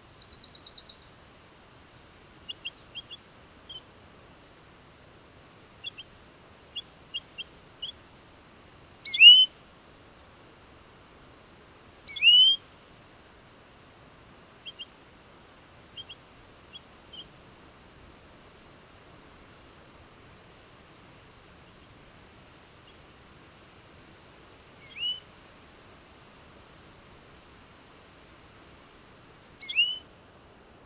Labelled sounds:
Spectacled Finch (Callacanthis burtoni)
- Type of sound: call